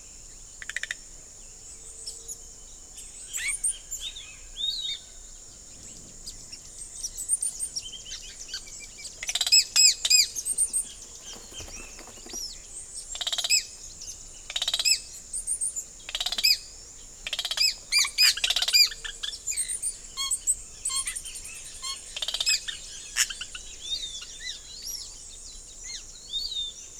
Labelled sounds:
Yellow-rumped Cacique (Cacicus cela)